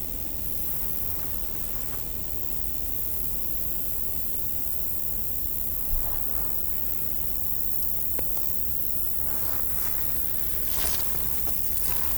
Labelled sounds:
Roesel’s Bush-cricket (Roeseliana roeselii)
- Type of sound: calling song
- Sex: male
- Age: adult
- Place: Cheboksary, Gorod Cheboksary, Chuvashia, Russian Federation
- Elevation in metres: 140
- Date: 2023-08-30 13:30